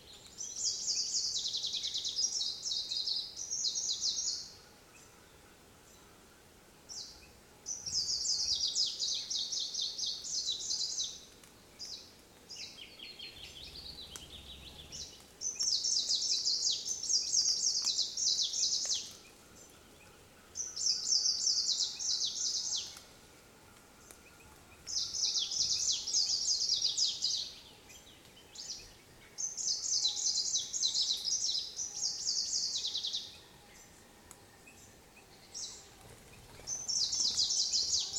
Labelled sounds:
Greenish Warbler (Phylloscopus trochiloides)
- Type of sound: song